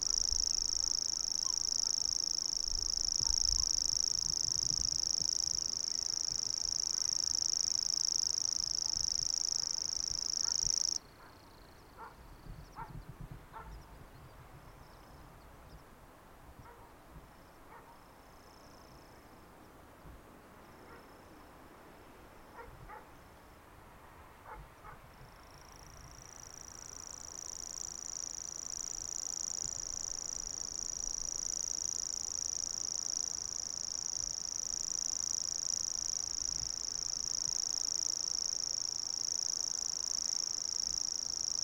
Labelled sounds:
Common Grasshopper Warbler (Locustella naevia)
- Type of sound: song